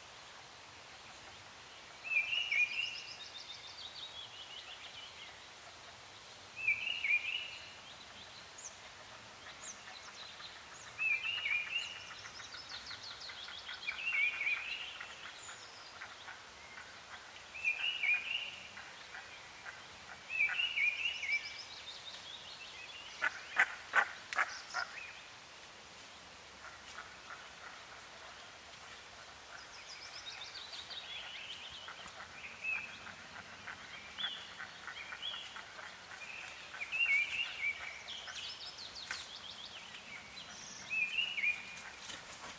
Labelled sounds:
Common Merganser (Mergus merganser)
- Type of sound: flight call